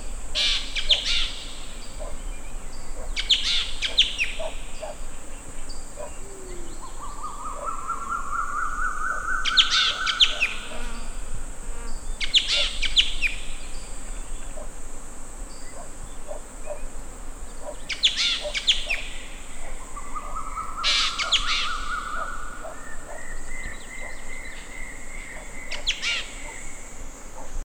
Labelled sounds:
Hair-crested Drongo (Dicrurus hottentottus)